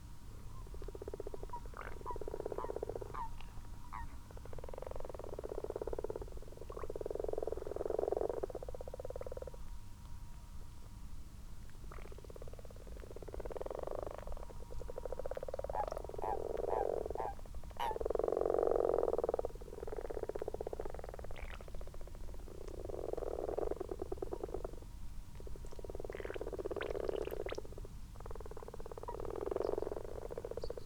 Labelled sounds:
Common Frog (Rana temporaria)
- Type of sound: advertisement call